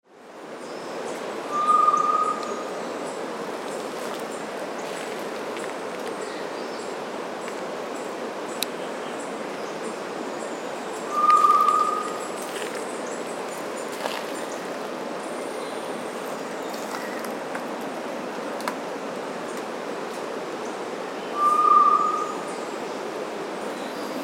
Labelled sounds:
Grey Tinamou (Tinamus tao)
- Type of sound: song
- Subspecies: kleei
- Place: Copalinga Lodge, Zamora, Zamora Chinchipe, Ecuador
- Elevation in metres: 950
- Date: 2014-04-26 08:00
- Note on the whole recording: Tinamus tao - Paper